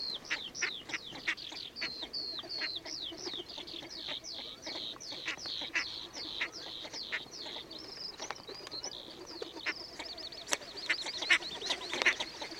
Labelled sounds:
Northern Shoveler (Spatula clypeata)
- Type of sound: call
- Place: Arrondissement des Sables-d'Olonne (near La Barre-de-Monts), Vendée, Pays de la Loire, Lim27, Marais Neuf, France
- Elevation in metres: 0
- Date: 2021-04-09 18:05